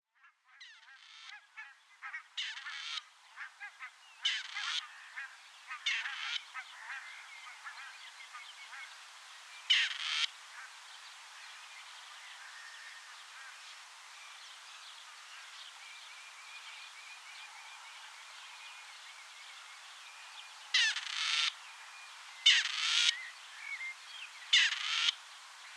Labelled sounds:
Grey Partridge (Perdix perdix)
- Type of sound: song
- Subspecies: perdix
- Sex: male
- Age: adult
- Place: Zierikzee, Schouwen-Duiveland, Zeeland, Netherlands
- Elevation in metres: 0
- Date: 2021-06-12 20:32